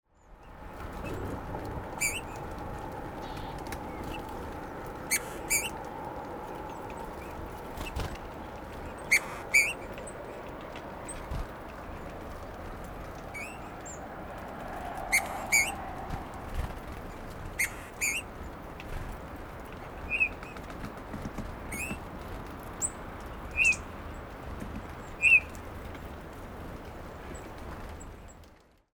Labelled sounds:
Eurasian Bullfinch (Pyrrhula pyrrhula)
- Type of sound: call
- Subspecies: europaea
- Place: St. Sigmund im Sellrain (near Sankt Sigmund im Sellrain), Innsbruck-Land, Tirol, Austria
- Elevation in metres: 1700
- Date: 2020-02-21 15:00